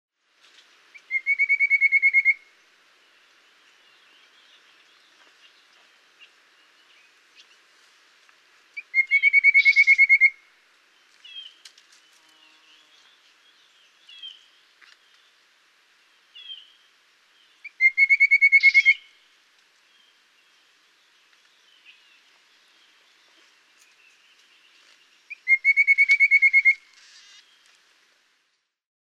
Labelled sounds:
Rufous-capped Babbler (Cyanoderma ruficeps)
- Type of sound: song
- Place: Eagle Nest pass area, Arrunachal Pradesh, India
- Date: 2018-03-31 11:00